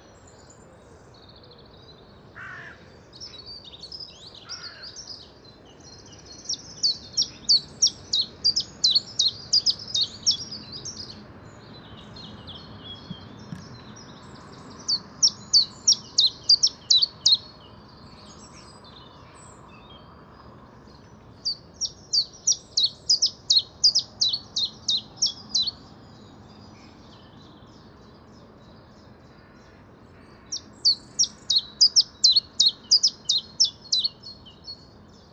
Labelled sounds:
Common Chiffchaff (Phylloscopus collybita)
- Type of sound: song